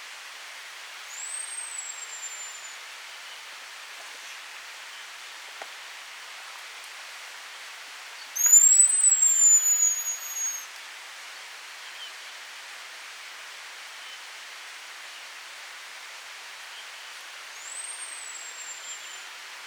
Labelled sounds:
Barred Fruiteater (Pipreola arcuata)
- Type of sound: call, song
- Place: Chuspipata, La Paz, Bolivia
- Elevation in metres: 3000
- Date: 2014-09-18 13:30
- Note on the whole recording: Response to playback from a white-eyed male perched about 5m up in trees overhanging road in humid montane forest on steep (!) slope. The funny wren-like growl at the very start may have been agitated response to playback. Was foraging on fruit in between vocalizations. A second unseen bird vocalizing in background